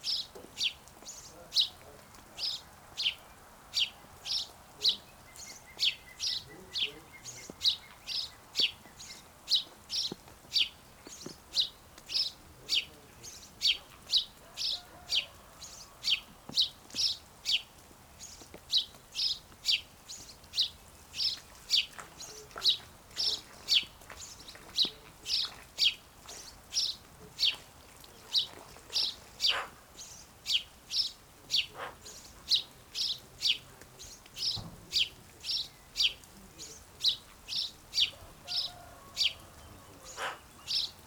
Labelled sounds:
House Sparrow (Passer domesticus)